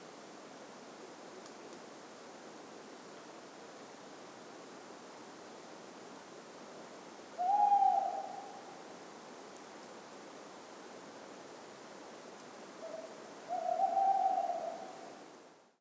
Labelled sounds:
Tawny Owl (Strix aluco)
- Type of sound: song